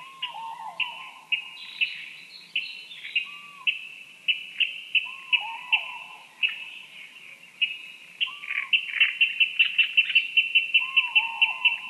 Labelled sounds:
Water Rail (Rallus aquaticus)
- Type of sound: song